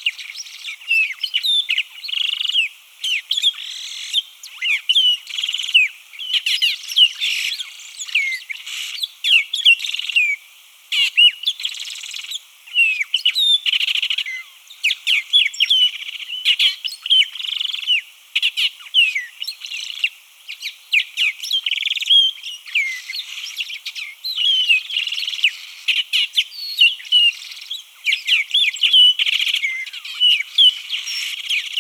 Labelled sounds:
Austral Blackbird (Curaeus curaeus)
- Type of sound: song